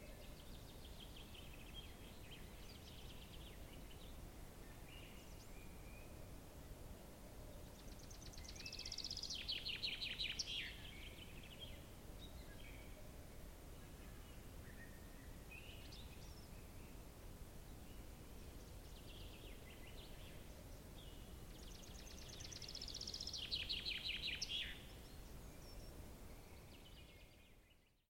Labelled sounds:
Common Chaffinch (Fringilla coelebs)
- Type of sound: song